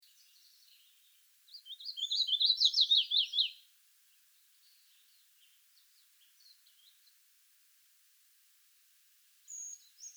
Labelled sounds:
Painted Whitestart (Myioborus pictus)
- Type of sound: song
- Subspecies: pictus
- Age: adult
- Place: South Fork Cave Creek Canyon, Chiricahua Mountains, Cochise County, Arizona, United States
- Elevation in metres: 1500
- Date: 2020-05-19 07:09
- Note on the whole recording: 10-12 m up in a Chihuahua Pine, singing while foraging; interval altered at 1:26